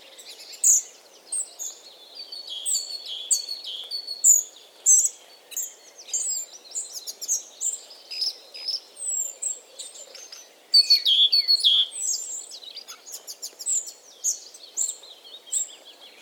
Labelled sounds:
Spotted Flycatcher (Muscicapa striata)
- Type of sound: song